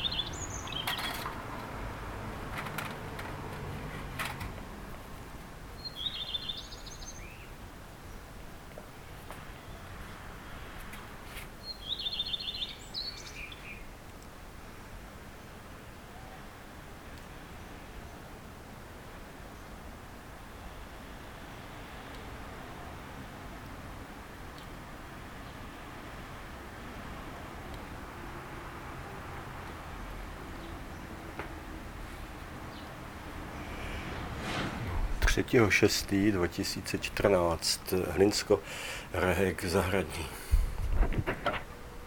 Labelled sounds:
Common Redstart (Phoenicurus phoenicurus)
- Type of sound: song